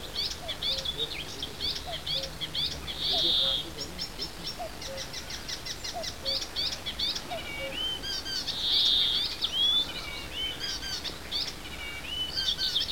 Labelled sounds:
Icterine Warbler (Hippolais icterina)
- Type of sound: song
- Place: Klingavälsåns utlopp, Harlösa, Eslöv Municipality, Skåne County, Sweden
- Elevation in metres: 20
- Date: 2022-05-29 07:32